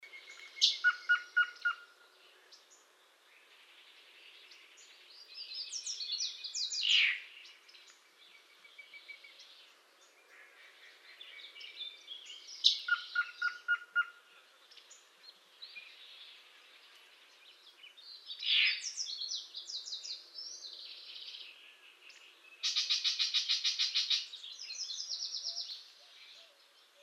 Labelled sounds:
Yellow-breasted Chat (Icteria virens)
- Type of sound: song
- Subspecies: auricollis
- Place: San Bernardino National Wildlife Refuge, Cochise County, Arizona, United States
- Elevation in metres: 1100
- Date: 2015-05-10 08:42
- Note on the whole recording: song from 1:27 is a flight song that took it farther away; countersinging to bird No 2; Individual No 3 recorded on this date